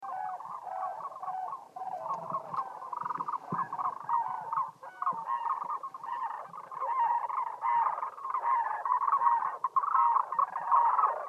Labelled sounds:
Sandhill Crane (Antigone canadensis)
- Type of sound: call
- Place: Whitewater Draw WA, near McNeal, Cochise Co, Arizona, United States
- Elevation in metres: 1200
- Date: 2020-03-14 19:03
- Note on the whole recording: sounds from distant roost of thousands as a few birds get stirred up and gradually it goes quiet in the dark